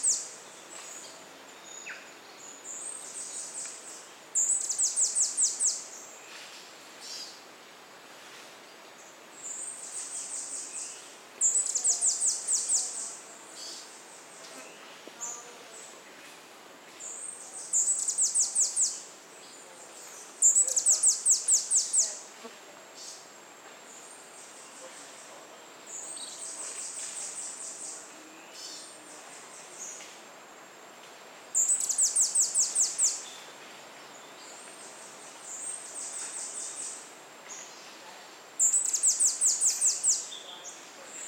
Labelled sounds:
Blue-throated Sapphire (Chlorestes eliciae)
- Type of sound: call